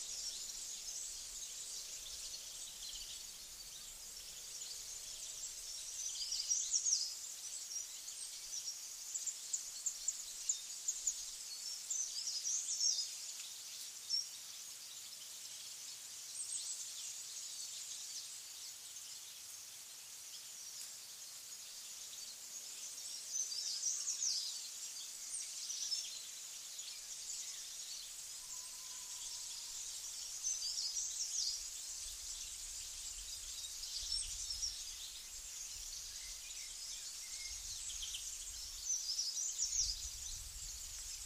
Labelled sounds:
Short-toed Treecreeper (Certhia brachydactyla)